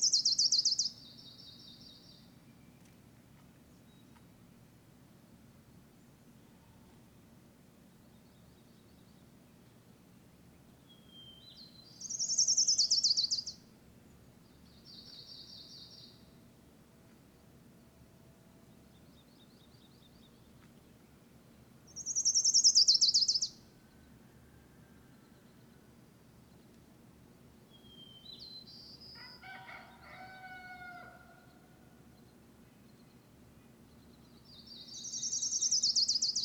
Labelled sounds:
Orange-crowned Warbler (Leiothlypis celata)
- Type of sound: song